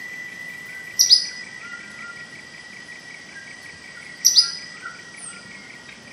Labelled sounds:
Painted Tody-Flycatcher (Todirostrum pictum)
- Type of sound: song
- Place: Manaus, Amazonas, Brazil
- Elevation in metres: 110
- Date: 2019-07-30 9:47